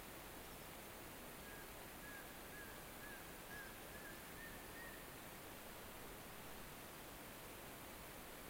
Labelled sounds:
Eurasian Pygmy Owl (Glaucidium passerinum)
- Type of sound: call
- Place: Dubrava, Brescki rajon, Brest Region, Belarus
- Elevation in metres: 160
- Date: 2021-09-27 06:26
- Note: Hi. What species it might be?